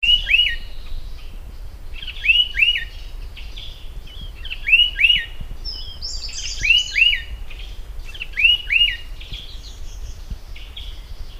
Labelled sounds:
Red-tailed Vanga (Calicalicus madagascariensis)
- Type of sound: song
- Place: Eulophiella, Madagascar
- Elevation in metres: 950
- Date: 2022-09-17 08:45